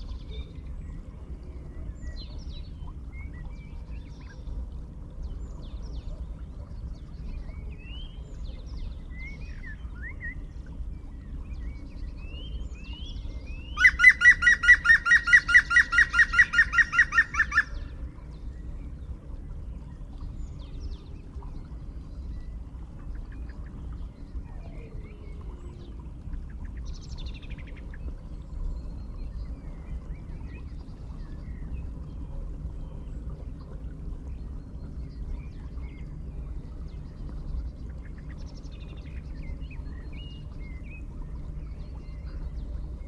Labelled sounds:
European Green Woodpecker (Picus viridis)
- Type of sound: song